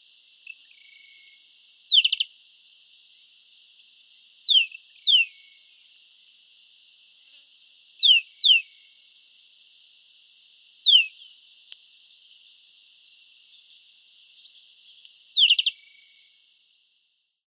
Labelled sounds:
Southern Black Flycatcher (Melaenornis pammelaina)